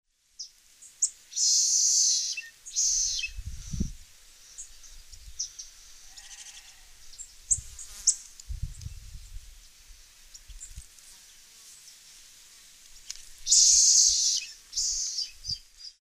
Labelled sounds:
Mourning Sierra Finch (Rhopospina fruticeti)
- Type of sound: song
- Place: Isla del Sol, Bolivia
- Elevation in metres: 4000
- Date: 2011-11-03 13:00